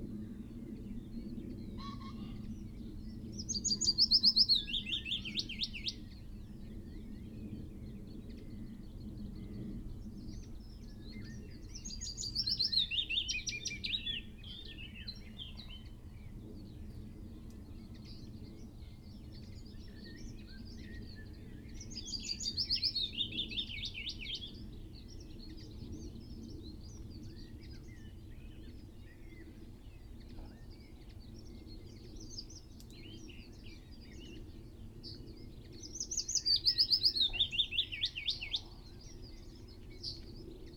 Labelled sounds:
Willow Warbler (Phylloscopus trochilus)
- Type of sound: song